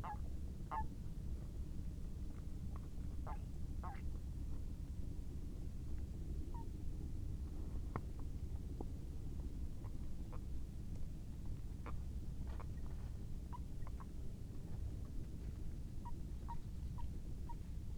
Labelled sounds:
Common Toad (Bufo bufo)
- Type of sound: advertisement call